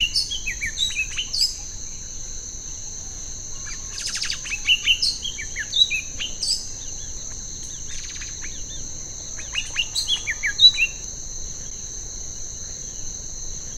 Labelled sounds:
Cinnamon-bellied Saltator (Saltator grandis)
- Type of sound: call
- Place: Salto de Agua, Pijijiapan, Chiapas, Mexico
- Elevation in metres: 10
- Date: 2018-09-09 08:30